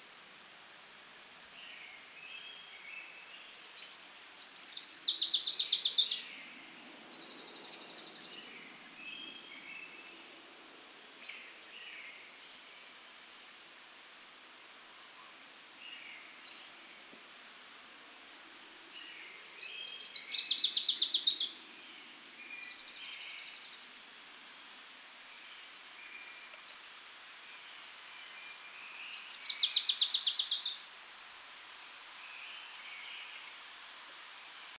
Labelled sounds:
Wilson's Warbler (Cardellina pusilla)
- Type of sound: song